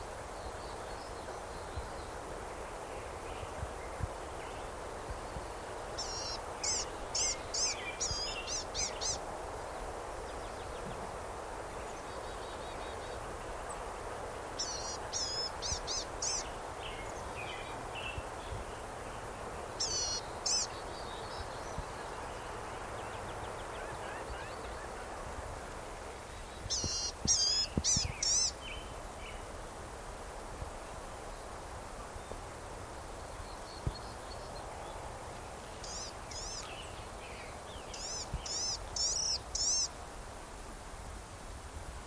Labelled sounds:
Blue-grey Gnatcatcher (Polioptila caerulea)
- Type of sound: call
- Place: Idaho (near Ririe), Jefferson County, Idaho, United States
- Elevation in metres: 1600
- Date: 2017-05-28 10:37
- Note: Recording Modified: No Habitat: Sagebrush steppe and juniper woodlands. Behavior: Perched atop a juniper, calling Plumage: Blue-gray Sex: Unknown Weather: 60s, sunny, slight wind